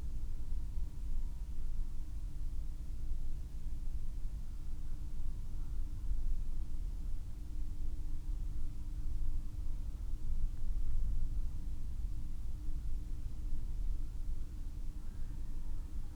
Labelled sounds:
Tawny Owl (Strix aluco)